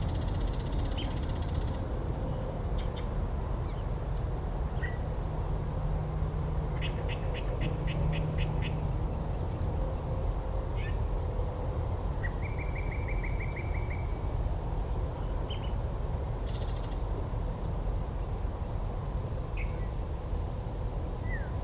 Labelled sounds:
Yellow-breasted Chat (Icteria virens)
- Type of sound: song